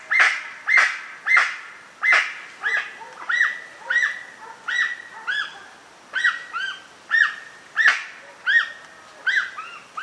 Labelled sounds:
Yungas Guan (Penelope bridgesi)
- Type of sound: call, drumming
- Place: San Antonio, Jujuy, Argentina
- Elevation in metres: 1700
- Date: 2016-07-30 10:30
- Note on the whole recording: Grupo numeroso y bullanguero. Aproximadamente 12 individuos